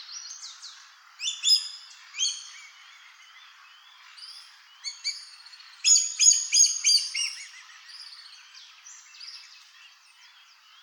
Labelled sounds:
Common Black Hawk (Buteogallus anthracinus)
- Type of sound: song